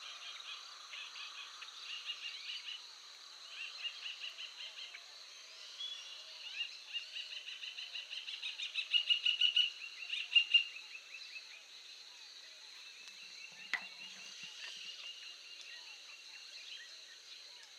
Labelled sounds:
Roadside Hawk (Rupornis magnirostris)
- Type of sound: call